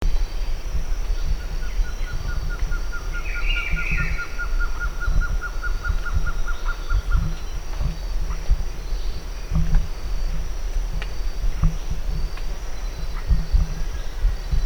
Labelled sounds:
Blue-crowned Trogon (Trogon curucui)
- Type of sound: song
- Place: Ramal Seringal Cachoeira, Xapuri, Acre, Brazil
- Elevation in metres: 260
- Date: 2013-06-23 07:30